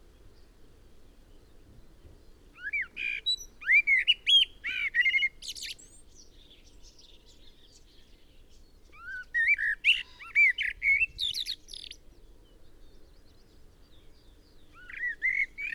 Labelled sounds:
Common Blackbird (Turdus merula)
- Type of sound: song
- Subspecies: merula
- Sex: male
- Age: adult
- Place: Ryedale District (near Helperthorpe), North Yorkshire, England, United Kingdom
- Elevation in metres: 80
- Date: 2023-05-09 06:05